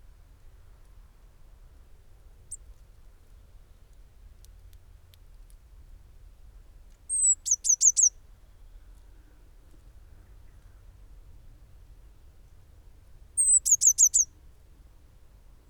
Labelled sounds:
Eurasian Blue Tit (Cyanistes caeruleus)
- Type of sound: call